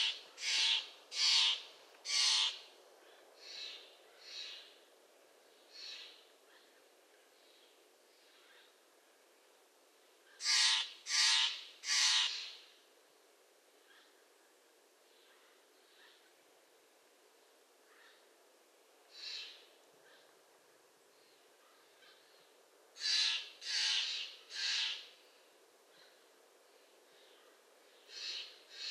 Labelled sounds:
Steller's Jay (Cyanocitta stelleri)
- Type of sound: call